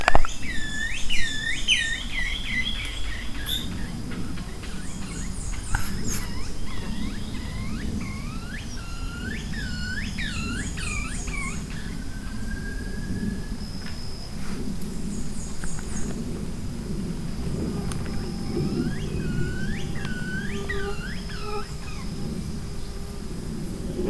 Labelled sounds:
Northern Barred Woodcreeper (Dendrocolaptes sanctithomae)
- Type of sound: song
- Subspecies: sanctithomae
- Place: El Copal Reserve, Costa Rica
- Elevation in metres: 1000
- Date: 2020-03-12 09:30